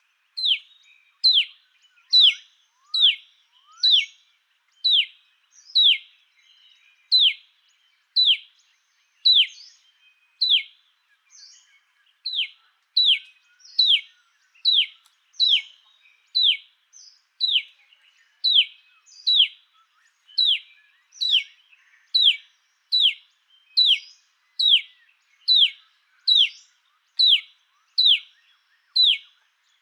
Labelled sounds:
Common Tailorbird (Orthotomus sutorius)
- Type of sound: call
- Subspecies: longicauda
- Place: Pak Sha O, Sai Kung District, New Territories, Hong Kong, China
- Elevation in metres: 70
- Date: 2017-04-02 07:30